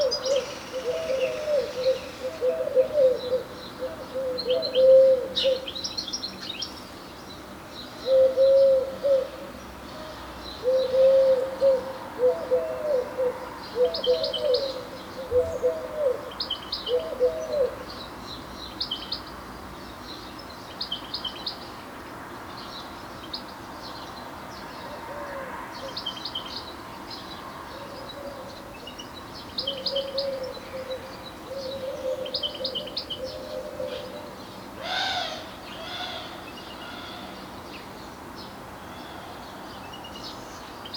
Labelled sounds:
European Goldfinch (Carduelis carduelis)